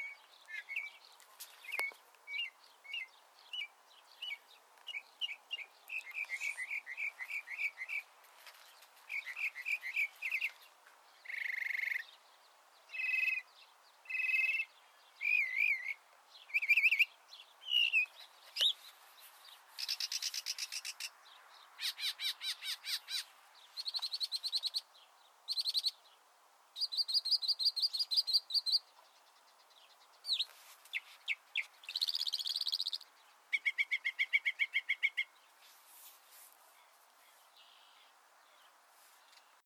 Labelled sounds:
Northern Mockingbird (Mimus polyglottos)